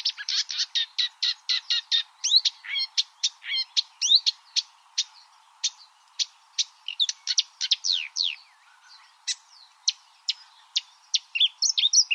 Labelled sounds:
Marsh Warbler (Acrocephalus palustris)
- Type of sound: song